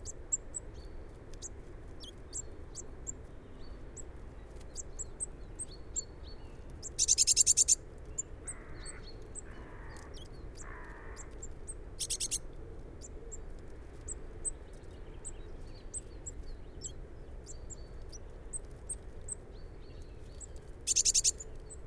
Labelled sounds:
Eurasian Blue Tit (Cyanistes caeruleus)
- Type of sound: call